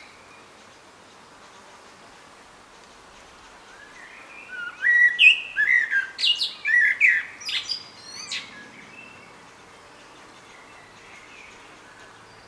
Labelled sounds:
Common Blackbird (Turdus merula)
- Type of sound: song